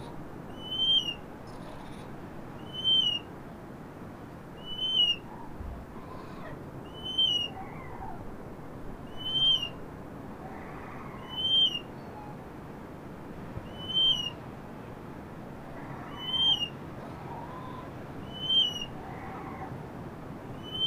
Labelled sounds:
Black-bellied Storm Petrel (Fregetta tropica)
- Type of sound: song